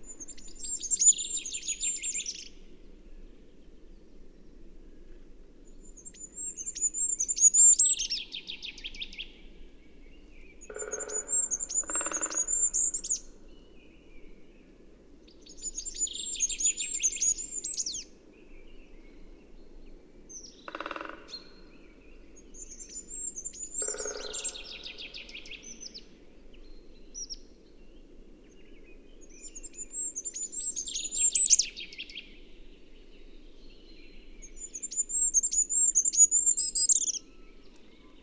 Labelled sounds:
Goldcrest (Regulus regulus)
- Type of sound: song